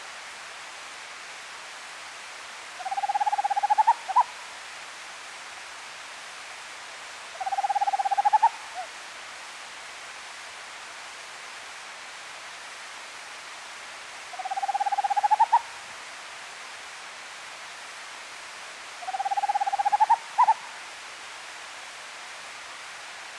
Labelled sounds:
Tropical Screech Owl (Megascops choliba)
- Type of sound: song